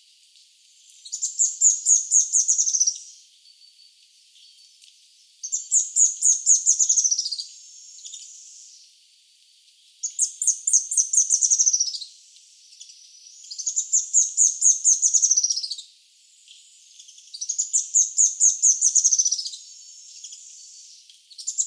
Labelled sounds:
Red-faced Spinetail (Cranioleuca erythrops)
- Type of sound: song